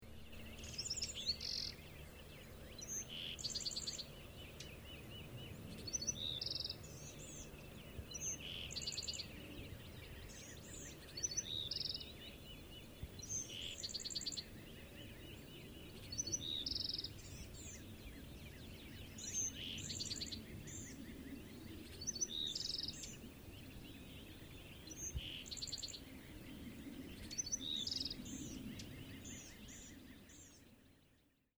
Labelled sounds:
Black-throated Sparrow (Amphispiza bilineata)
- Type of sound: song
- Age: adult
- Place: Reimer's Ranch Park, Travis, Texas, United States
- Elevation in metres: 240
- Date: 2020-03-24 08:20